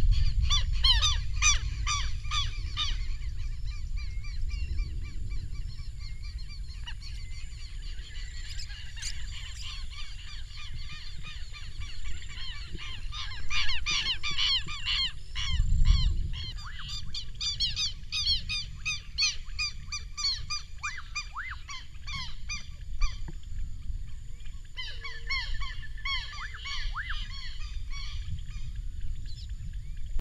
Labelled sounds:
Southern Lapwing (Vanellus chilensis)
- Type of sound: call